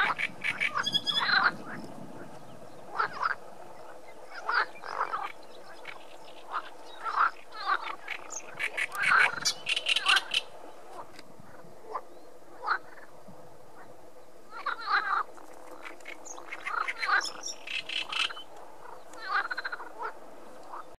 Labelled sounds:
Great Reed Warbler (Acrocephalus arundinaceus)
- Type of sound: song